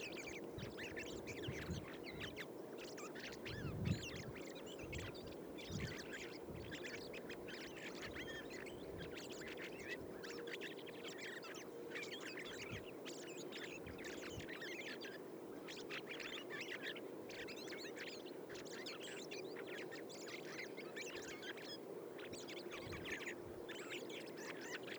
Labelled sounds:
Fieldfare (Turdus pilaris)